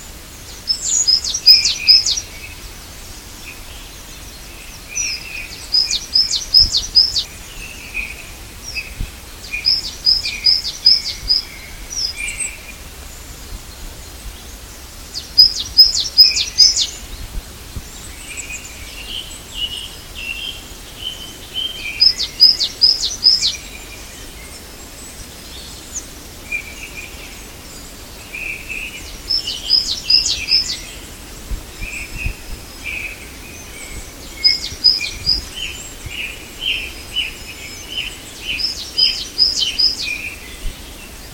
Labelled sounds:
Coal Tit (Periparus ater)
- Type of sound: song